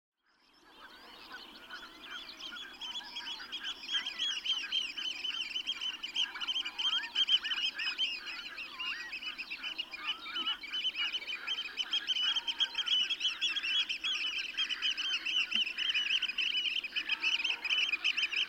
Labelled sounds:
Eurasian Oystercatcher (Haematopus ostralegus)
- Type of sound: call, flight call
- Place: Doelpolder, Doel, Oost-Vlaanderen, Belgium
- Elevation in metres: 0
- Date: 2021-05-01 07:30
- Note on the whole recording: Three birds in flight